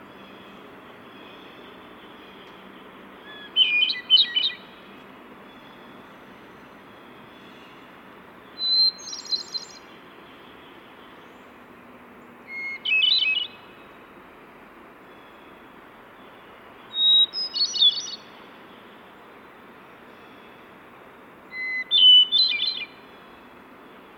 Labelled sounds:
Hermit Thrush (Catharus guttatus)
- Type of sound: song
- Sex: male
- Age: adult
- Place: Cow Path Lane, Hollis, Hillsborough County, New Hampshire, United States
- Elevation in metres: 90
- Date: 2021-04-19 06:30